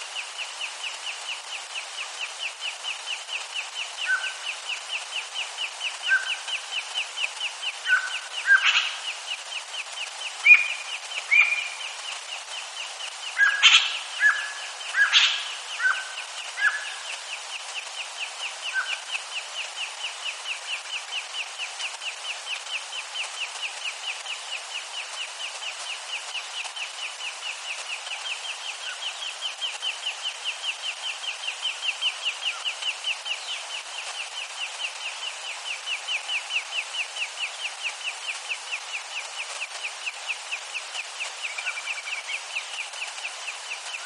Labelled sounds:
Canada Jay (Perisoreus canadensis)
- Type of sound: call